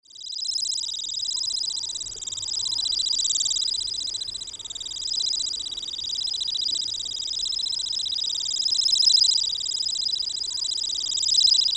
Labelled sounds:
Temminck's Stint (Calidris temminckii)
- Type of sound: song
- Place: Russkny Kushka Spit, Anadyrsky District, Chukotka Autonomous Okrug, Russian Federation
- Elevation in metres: 10
- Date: 2017-06-11 16:00
- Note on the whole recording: Song during constant flight